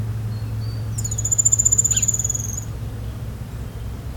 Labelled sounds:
White-barred Piculet (Picumnus cirratus)
- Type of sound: song
- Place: Victoria, Entre Ríos, Argentina
- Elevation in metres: 10
- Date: 2018-10-14 18:30